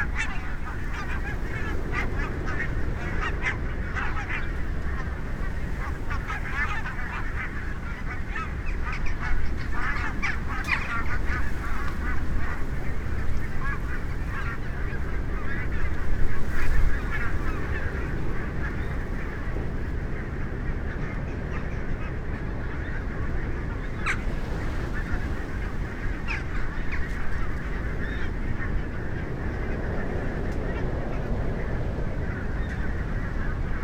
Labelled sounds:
Barnacle Goose (Branta leucopsis)